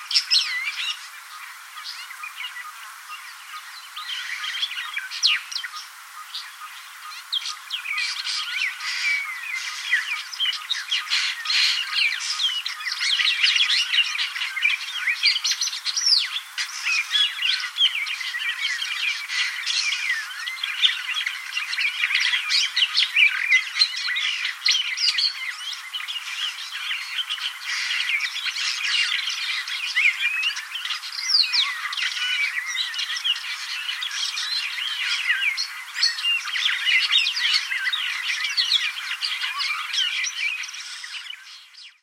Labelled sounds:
Black-bellied Starling (Notopholia corusca)
- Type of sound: call